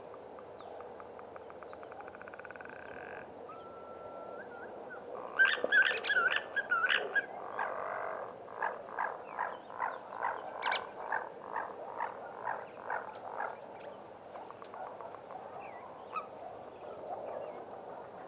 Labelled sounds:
African Green Pigeon (Treron calvus)
- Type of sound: song
- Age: adult
- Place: 12 Willeton Road (near Grahamstown), Western District, Eastern Cape, South Africa
- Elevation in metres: 600
- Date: 2021-06-12 09:30
- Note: Bird heard singing on the otherside of a thick bush in a suburban garden in early winter